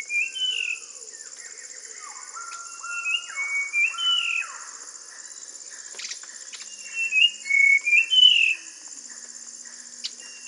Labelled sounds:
Rusty Mouse-warbler (Origma murina)
- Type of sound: song